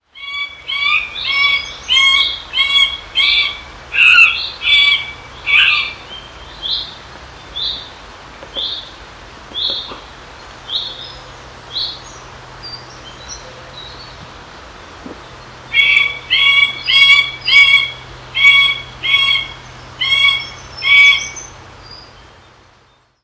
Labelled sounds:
Middle Spotted Woodpecker (Dendrocoptes medius)
- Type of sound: song
- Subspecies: medius
- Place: NSG Lipbachsenke Hegerweiher (near Immenstaad am Bodensee), Bodenseekreis FN, Baden-Württemberg, Germany
- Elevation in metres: 400
- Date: 2016-03-26 13:00